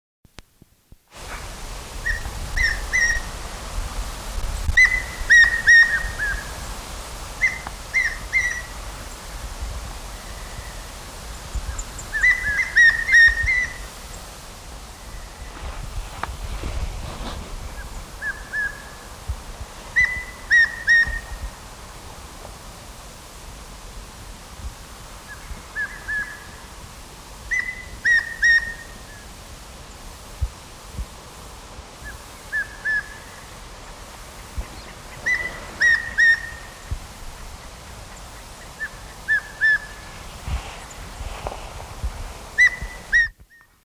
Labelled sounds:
Tawny Antpitta (Grallaria quitensis)
- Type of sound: song
- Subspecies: quitensis
- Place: Finca Indostan, sobre Vereda La Cascada, Anzoategui, Tolima, Colombia
- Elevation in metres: 3500
- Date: 1999-08-10 12:00